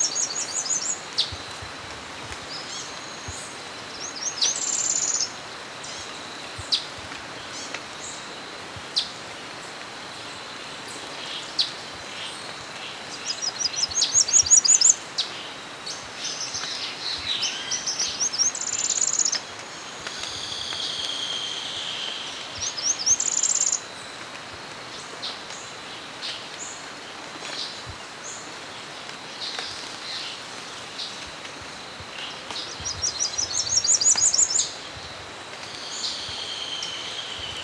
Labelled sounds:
Tropical Parula (Setophaga pitiayumi)
- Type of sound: song